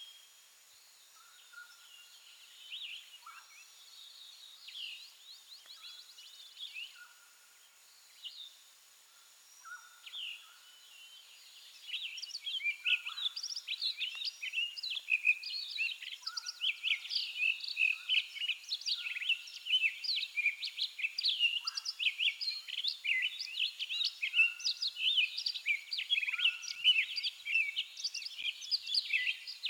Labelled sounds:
Townsend's Solitaire (Myadestes townsendi)
- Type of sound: song